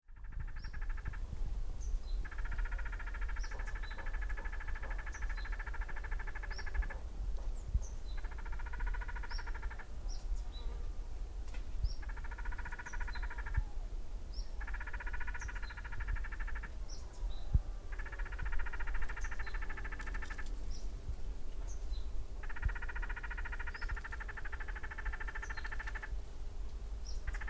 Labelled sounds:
Dusky Spinetail (Synallaxis moesta)
- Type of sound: song
- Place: Aguas Verdes, San Martin, Peru
- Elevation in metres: 1100
- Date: 2008-11-01 12:00